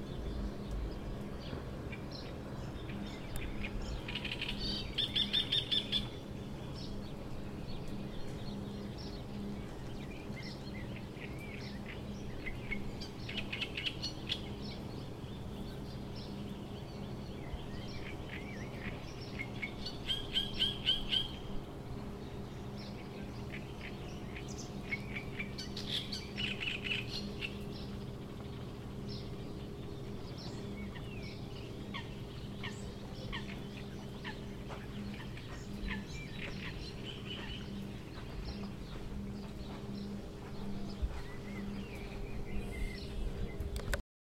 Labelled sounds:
Great Reed Warbler (Acrocephalus arundinaceus)
- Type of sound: song